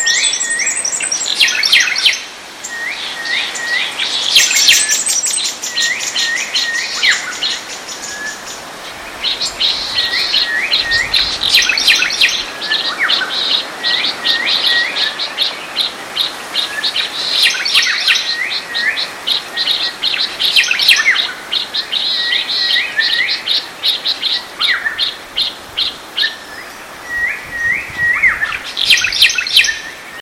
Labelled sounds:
Common Square-tailed Drongo (Dicrurus ludwigii)
- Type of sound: call